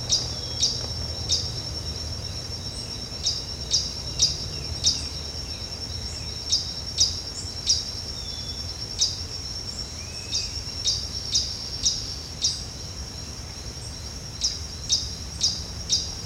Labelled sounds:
Sparkling Violetear (Colibri coruscans)
- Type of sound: call